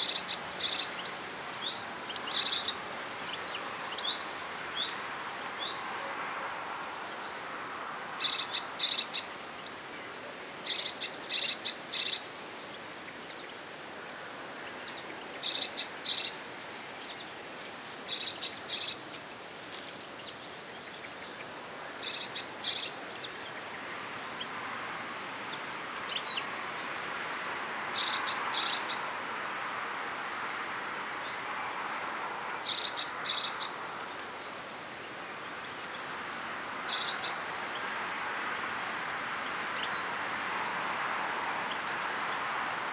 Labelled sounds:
Great Tit (Parus major)